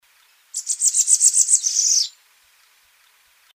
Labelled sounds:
Bananaquit (Coereba flaveola)
- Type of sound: song
- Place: San Marcos, Peru
- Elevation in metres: 2400
- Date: 2010-12-17